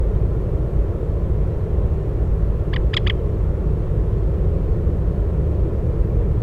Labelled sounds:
Common Moorhen (Gallinula chloropus)
- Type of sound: nocturnal flight call
- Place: Devesa de L'Albufera, Valencia, Spain
- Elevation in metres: 0
- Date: 2022-05-05 23:30